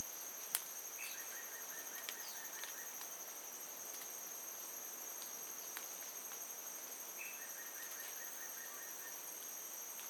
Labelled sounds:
Grey-eared Honeyeater (Lichmera incana)
- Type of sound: song
- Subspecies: flavotincta
- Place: Ipota gardens, Vanuatu
- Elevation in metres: 45
- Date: 2020-12-27 05:35